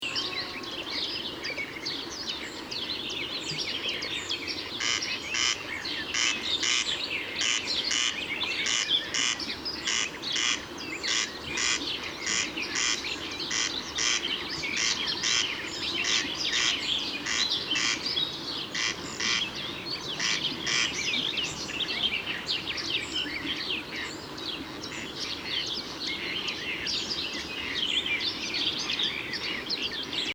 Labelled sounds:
Corn Crake (Crex crex)
- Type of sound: song
- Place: Garmisch-Partenkirchen (near Murnau am Staffelsee), Upper Bavaria, Bavaria, Germany
- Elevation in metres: 700
- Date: 2013-07-14 6:00